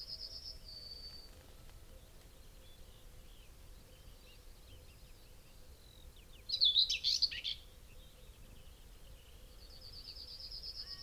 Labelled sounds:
Common Whitethroat (Curruca communis)